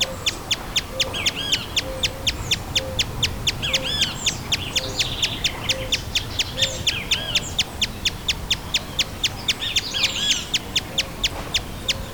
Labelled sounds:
Sombre Hummingbird (Eupetomena cirrochloris)
- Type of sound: song